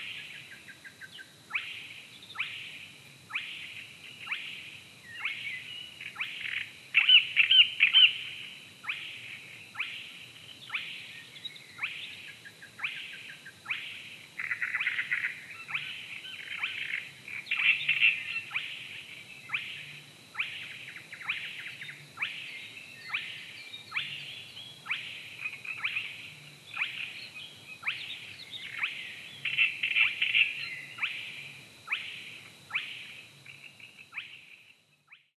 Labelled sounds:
Great Reed Warbler (Acrocephalus arundinaceus)
- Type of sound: song